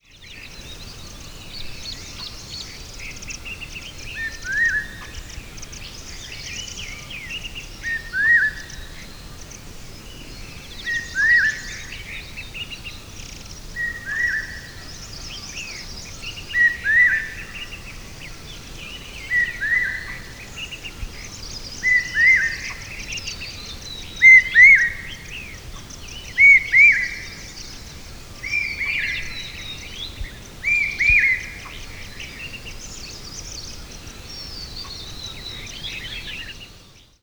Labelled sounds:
Large Hawk-Cuckoo (Hierococcyx sparverioides)
- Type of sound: song
- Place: Ang Ka Summit Trail, Doi Inthanon National Park, Thailand
- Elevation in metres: 2600
- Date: 1991-03-19